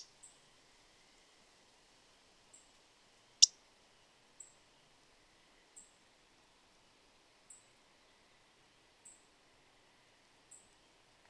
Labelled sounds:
Mourning Warbler (Geothlypis philadelphia)
- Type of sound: call